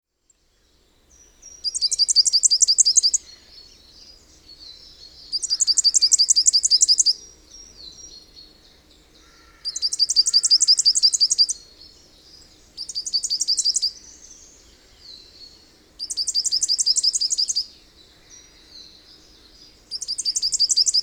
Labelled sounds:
Coal Tit (Periparus ater)
- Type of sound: song
- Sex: male
- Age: adult
- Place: Lagoa de Caque, Castro de Rei, Lugo, Galicia, Spain
- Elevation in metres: 420
- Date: 2023-05-01 09:30